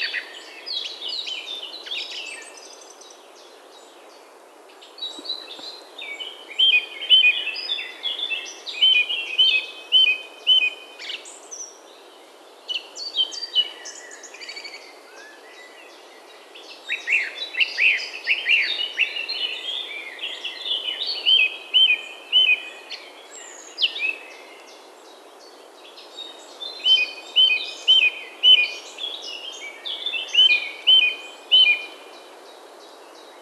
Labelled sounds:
Song Thrush (Turdus philomelos)
- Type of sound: song